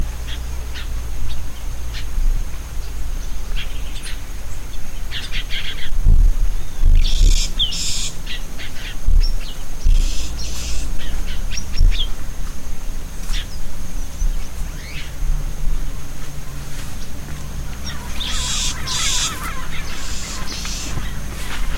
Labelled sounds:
Red-breasted Blackbird (Leistes militaris)
- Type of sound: song
- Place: Paragominas, PA, Brazil, Bacia 547
- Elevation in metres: 547
- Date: 2010-09-17 06:28